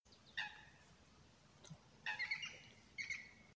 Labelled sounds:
Eurasian Coot (Fulica atra)
- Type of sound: call
- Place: Donja Bebrina, Općina Klakar, Brodsko-posavska županija, Croatia
- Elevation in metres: 80
- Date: 2021-03-20 08:00